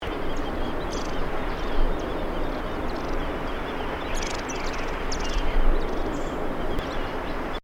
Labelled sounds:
Grey-throated Martin (Riparia chinensis)
- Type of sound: song
- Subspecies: chinensis
- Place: Nameri National Park, Assam, India
- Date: 2009-02-08
- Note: Called Grey-throated Sand-martin, Riparia chinensis in the Ripley Guide. Some birds flying low over river to visit nestholes in de bank every now and then